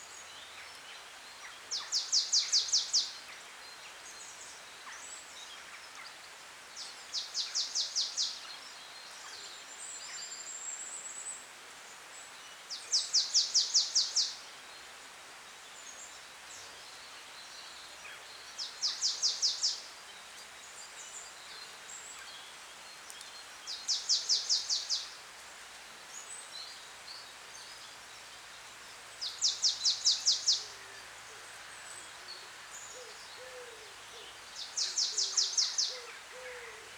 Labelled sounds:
Marsh Tit (Poecile palustris)
- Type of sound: song